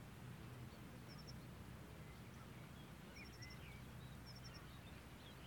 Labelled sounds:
Dunnock (Prunella modularis)
- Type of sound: call, flight call
- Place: Grenen, Skagen, Frederikshavn Municipality, North Denmark Region, Denmark
- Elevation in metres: 0
- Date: 2022-05-13 09:05